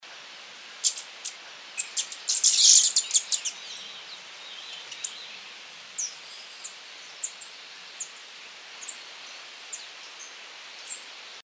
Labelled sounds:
Brassy-breasted Tanager (Tangara desmaresti)
- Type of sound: call
- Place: Pedra Redonda, São Francisco Xavier, São José dos Campos, São Paulo, Brazil
- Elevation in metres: 1850
- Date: 2018-12-02 06:51
- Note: DCB 753-4h